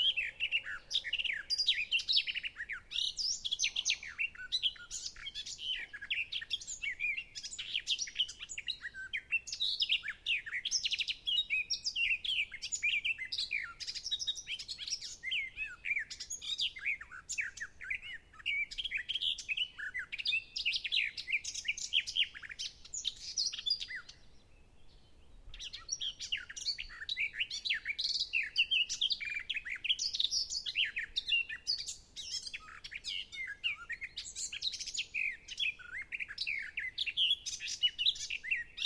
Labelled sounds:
Garden Warbler (Sylvia borin)
- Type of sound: song